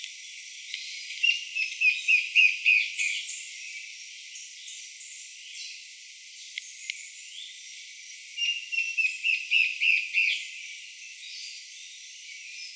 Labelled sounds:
Peruvian Warbling Antbird (Hypocnemis peruviana)
- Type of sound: song
- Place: Morro de Calzada, San Martin, Peru
- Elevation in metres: 900
- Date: 2018-09-09 07:30